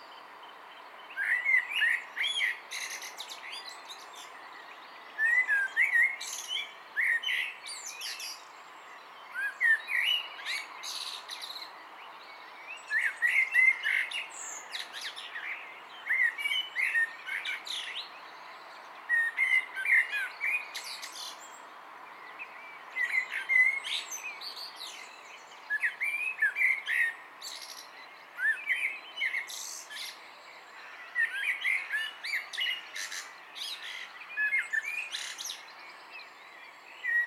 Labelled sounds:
Common Blackbird (Turdus merula)
- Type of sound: song